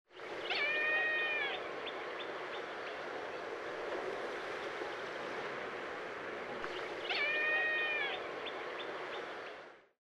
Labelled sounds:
Brahminy Kite (Haliastur indus)
- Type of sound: call
- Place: Yala National Park, Sri Lanka
- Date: 2016-03-26 9:00